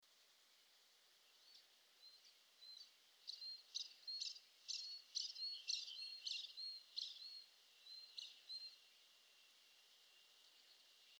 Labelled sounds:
Pied Kingfisher (Ceryle rudis)
- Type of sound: call
- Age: adult
- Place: 华东疗养院, Wu Xi Shi, Jiang Su Sheng, China
- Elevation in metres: 30
- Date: 2023-06-02 09:03